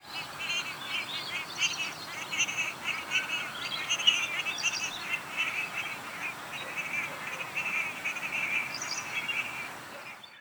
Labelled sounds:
Cotton Pygmy Goose (Nettapus coromandelianus)
- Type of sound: call
- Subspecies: coromandelianus
- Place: Nong Yao, Tha Ngon, Vientiane Prefecture, Laos
- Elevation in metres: 180
- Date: 2024-01-02 07:30
- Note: Small flock vocalising, somewhat distant